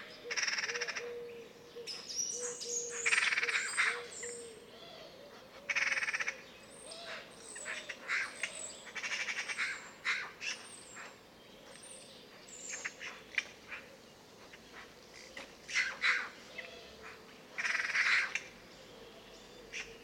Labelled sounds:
Eurasian Magpie (Pica pica)
- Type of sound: call